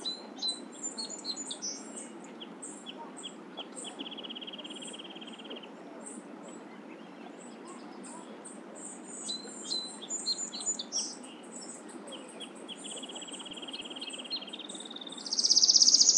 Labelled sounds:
Northern Parula (Setophaga americana)
- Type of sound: song